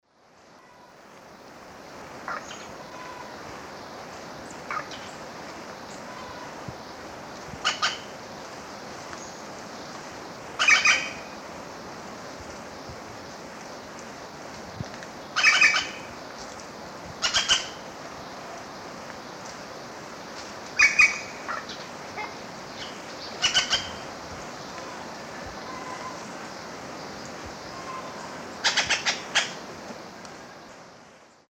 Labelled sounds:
White-tailed Jay (Cyanocorax mystacalis)
- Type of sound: call, calls
- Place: Loja: SW of Zapotillo, Ecuador
- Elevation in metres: 150